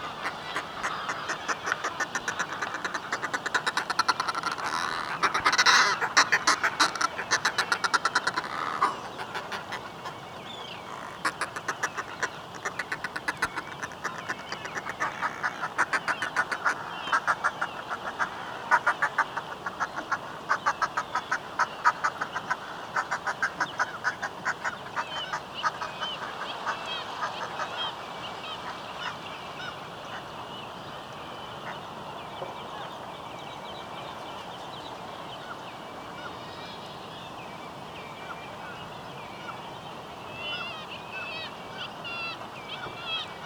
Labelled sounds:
Northern Fulmar (Fulmarus glacialis)
- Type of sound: call